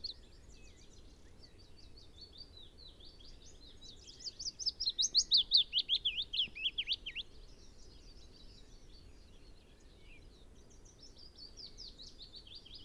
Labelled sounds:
Willow Warbler (Phylloscopus trochilus)
- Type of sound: song